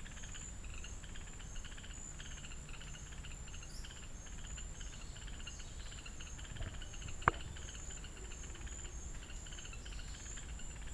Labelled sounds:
Plain-brown Woodcreeper (Dendrocincla fuliginosa)
- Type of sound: song